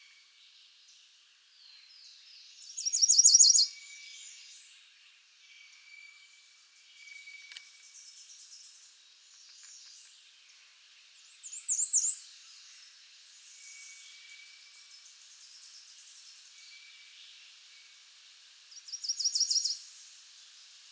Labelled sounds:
American Redstart (Setophaga ruticilla)
- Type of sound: song